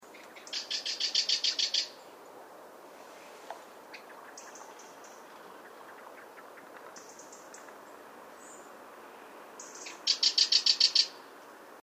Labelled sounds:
Sardinian Warbler (Curruca melanocephala)
- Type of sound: call
- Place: Vinya nova, Collbató, Catalunya, Spain
- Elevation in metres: 440
- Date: 2010-12-18 10:10